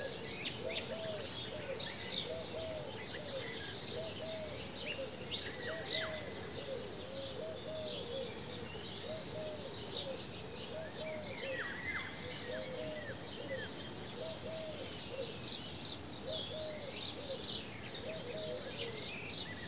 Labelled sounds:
Eurasian Collared Dove (Streptopelia decaocto)
- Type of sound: song